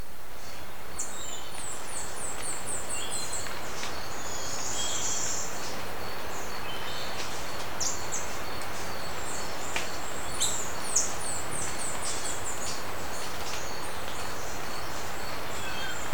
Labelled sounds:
Montane Woodcreeper (Lepidocolaptes lacrymiger)
- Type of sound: song
- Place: Colombia Parque Regional Barbas-Bremen, Filandia, Quindio. Sector Bremen-La Popa, Colombia
- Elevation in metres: 1800
- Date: 2007-11-04 09:10